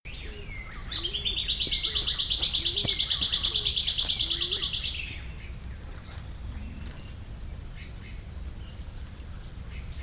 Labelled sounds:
Silvered Antbird (Sclateria naevia)
- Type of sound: song
- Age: adult
- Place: Araguaína, Tocantins Chácara do Pedro Araujo, Brazil
- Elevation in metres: 220
- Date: 2023-07-11 5:29
- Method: in the hand